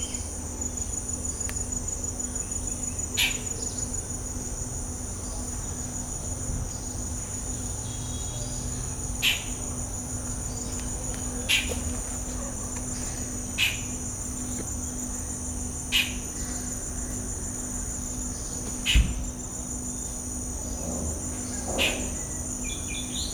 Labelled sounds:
Jungle Babbler (Argya striata)
- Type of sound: alarm call